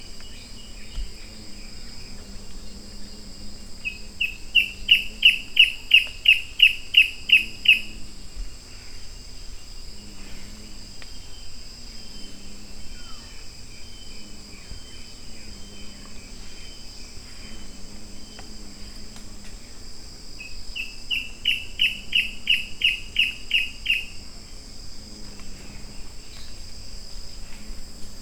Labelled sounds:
Bamboo Antshrike (Cymbilaimus sanctaemariae)
- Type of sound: song
- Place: CICRA, Madre de Dios, PE, Peru
- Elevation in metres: 350
- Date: 2006-11-09 09:15
- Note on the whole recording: Habitat: Bamboo. Weather: Overcast, cool. Perch height: 10m. Distance to observer: 3m. Id-ed by: Voice+Sight. Sex of main vocalizer: M. Number vocalizing: 1